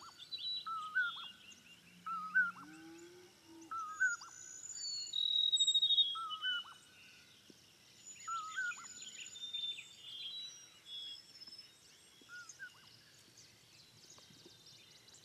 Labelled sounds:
Cassin's Sparrow (Peucaea cassinii)
- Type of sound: song